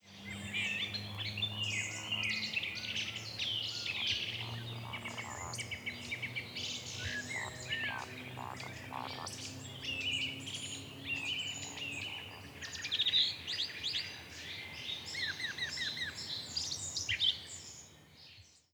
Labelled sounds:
Eurasian Woodcock (Scolopax rusticola)
- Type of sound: song
- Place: Naturpark Stromberg-Heuchelberg, Baden-Württemberg, Germany
- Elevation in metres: 300
- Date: 2020-05-09 20:58